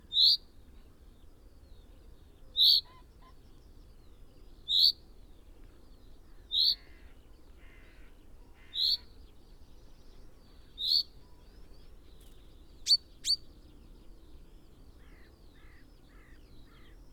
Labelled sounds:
Common Chaffinch (Fringilla coelebs)
- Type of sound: call, song
- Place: Ryedale District (near Helperthorpe), North Yorkshire, England, United Kingdom
- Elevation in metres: 80
- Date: 2017-04-18 06:12